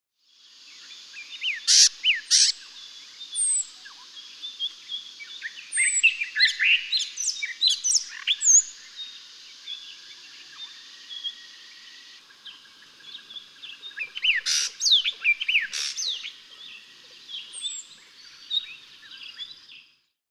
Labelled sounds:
Ruaha Chat (Myrmecocichla collaris)
- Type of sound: call
- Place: Road south of Mbala, Northern Province, Zambia
- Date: 2016-09-16 06:00
- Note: ID certainty 50%, based on distribution, split from Arnot's Chat. Exact range of this taxon still unresolved